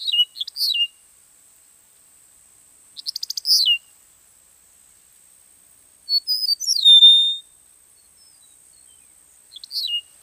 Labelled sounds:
Eastern Meadowlark (Sturnella magna)